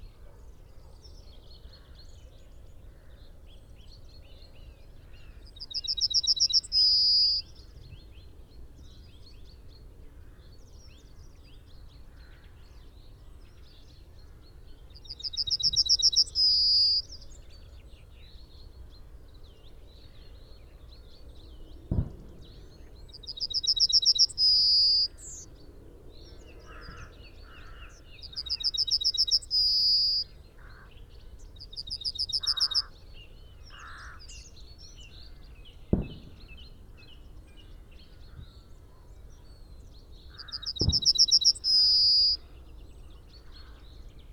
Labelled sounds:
Yellowhammer (Emberiza citrinella)
- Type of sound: song